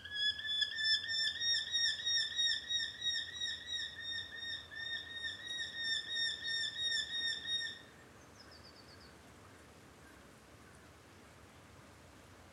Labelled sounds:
Eurasian Hobby (Falco subbuteo)